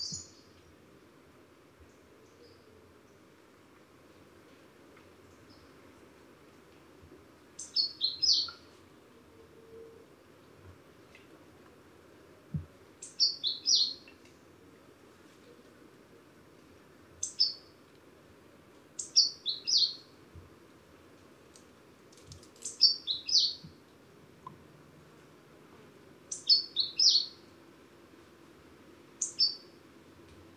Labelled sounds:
Claudia's Leaf Warbler (Phylloscopus claudiae)
- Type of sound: Song and calls